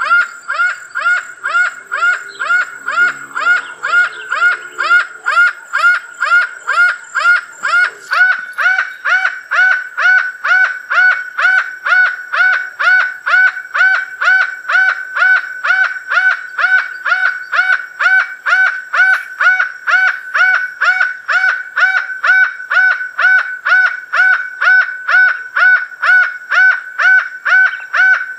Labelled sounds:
Laughing Falcon (Herpetotheres cachinnans)